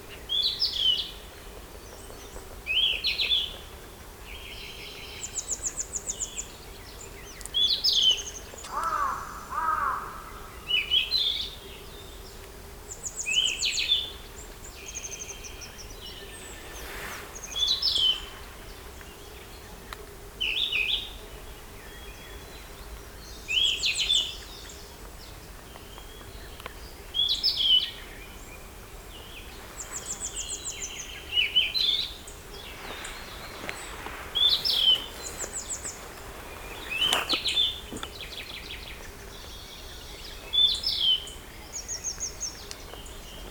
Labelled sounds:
Yellow-rumped Flycatcher (Ficedula zanthopygia)
- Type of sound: song